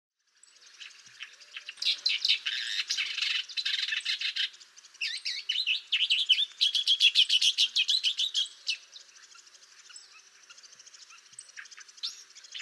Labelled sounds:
White-banded Mockingbird (Mimus triurus)
- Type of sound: song
- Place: North of Cafayate, Salta, Argentina
- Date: 2013-10-14 10:00
- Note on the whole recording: Also: Tufted Tit-Spinetail